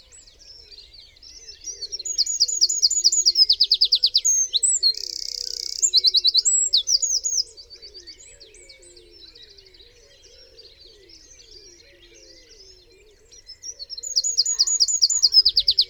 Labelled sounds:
Eurasian Wren (Troglodytes troglodytes)
- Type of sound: song